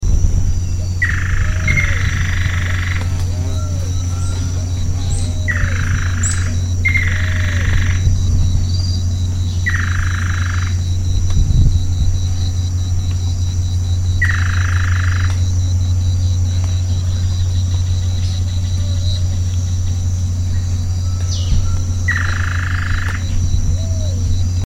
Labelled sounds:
Black-and-white Antbird (Myrmochanes hemileucus)
- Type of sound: song
- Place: Sani lodge, Napo, Ecuador
- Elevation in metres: 200
- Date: 2009-07-06 7:15